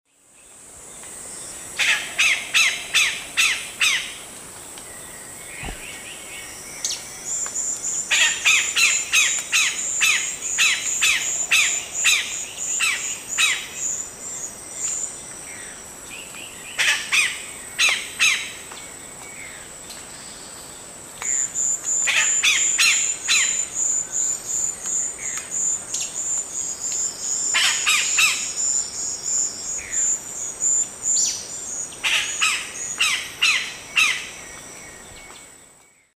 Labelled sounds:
Yellow-rumped Cacique (Cacicus cela)
- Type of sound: song
- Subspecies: cela
- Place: Sucumbíos: Pañacocha, left (n) bank Río Napo, Ecuador
- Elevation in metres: 230